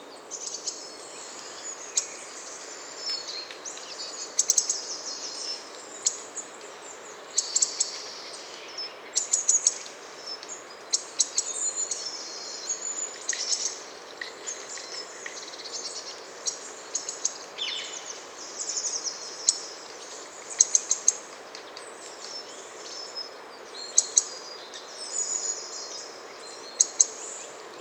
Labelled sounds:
European Robin (Erithacus rubecula)
- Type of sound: "Radde's Warbler-like call", call
- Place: Place du Théâtre - Marche Saint-Romain (near Sèvres), Hauts-de-Seine, Île-de-France, France
- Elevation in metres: 50
- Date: 2020-11-07 08:30